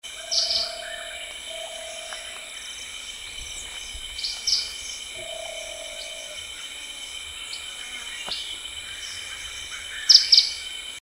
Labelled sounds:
Spotted Greenbul (Ixonotus guttatus)
- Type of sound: call
- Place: Korup National Park, Cameroon
- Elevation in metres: 300
- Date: 2012-03-30